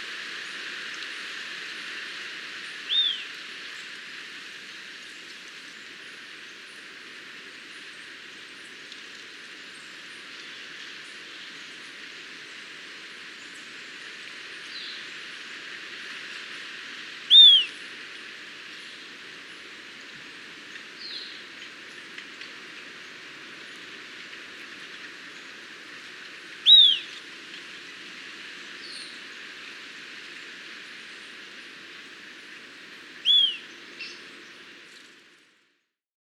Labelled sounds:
Mountain Elaenia (Elaenia frantzii)
- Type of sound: call